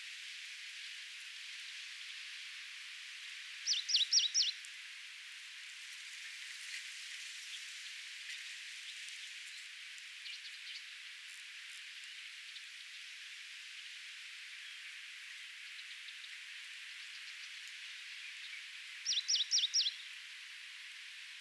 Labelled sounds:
Dusky Warbler (Phylloscopus fuscatus)
- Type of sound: song